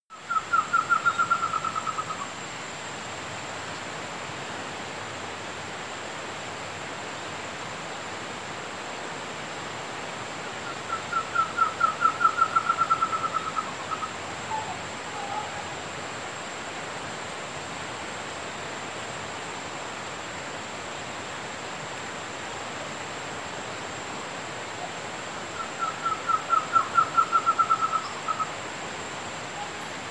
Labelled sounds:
White-tailed Trogon (Trogon chionurus)
- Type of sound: song
- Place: Buenaventura, Valle del Cauca, Colombia
- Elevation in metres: 100
- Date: 2017-11-30 09:19